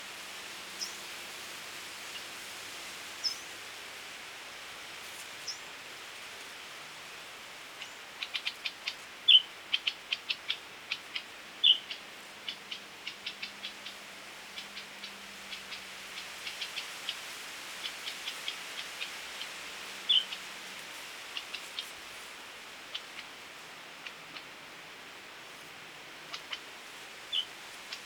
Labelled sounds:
Bluethroat (Luscinia svecica)
- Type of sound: alarm call, call
- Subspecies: cyanecula
- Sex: male
- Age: adult
- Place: Gmina Choroszcz (near Waniewo), Wysokie Mazowieckie County, Podlaskie, Poland
- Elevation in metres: 110
- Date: 2022-07-11 15:28
- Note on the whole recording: Narew National Park. Reed bed. Adult male with food close to nest (not found). Windy. Recorder ZoomH5+Sennheiser MKE600. Edit (some cuts in the recording). The same bird as on XC741805